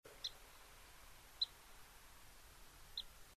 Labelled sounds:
Kentish Plover (Charadrius alexandrinus)
- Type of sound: flight call
- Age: adult
- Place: Shanghai, Shanghai, China
- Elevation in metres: 0
- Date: 2018-03-18 09:00